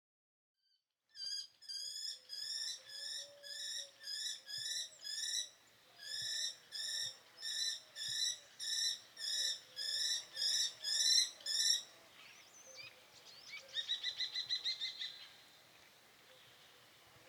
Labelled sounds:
Common Kestrel (Falco tinnunculus)
- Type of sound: call
- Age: adult, juvenile
- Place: Chassey, Côte-d'Or, Bourgogne-Franche-Comté, France
- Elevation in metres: 320
- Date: 2023-08-12 07:00
- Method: in the hand